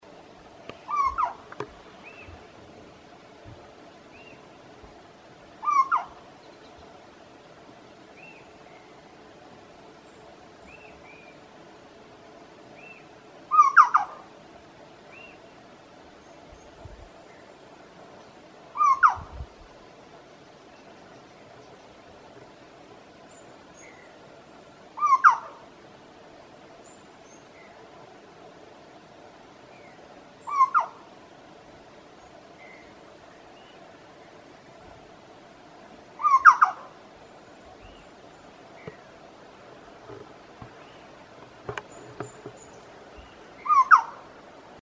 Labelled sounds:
Chucao Tapaculo (Scelorchilus rubecula)
- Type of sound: call
- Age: adult
- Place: Panguipulli (near Tratraico), Valdivia, Los Ríos, Chile
- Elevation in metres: 220
- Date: 2020-08-03 09:00